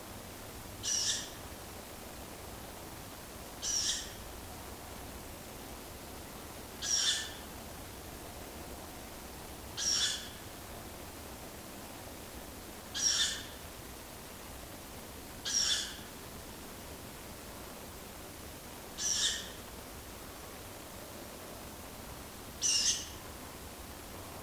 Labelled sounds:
Tawny Owl (Strix aluco)
- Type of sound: begging call